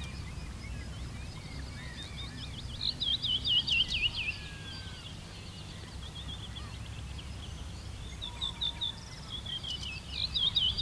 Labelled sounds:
Redwing (Turdus iliacus)
- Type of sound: song